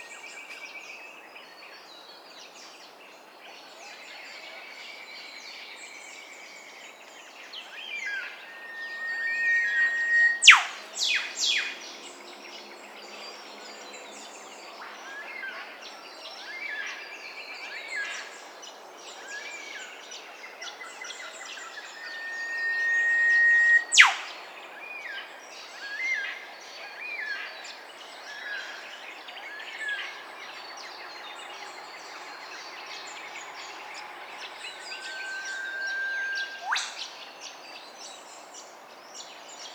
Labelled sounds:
Eastern Whipbird (Psophodes olivaceus)
- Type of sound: song